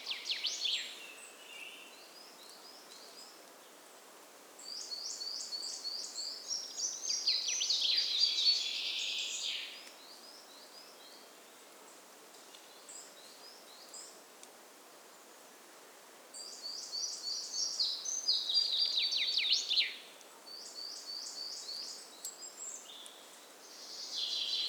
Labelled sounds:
Red-breasted Flycatcher (Ficedula parva)
- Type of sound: song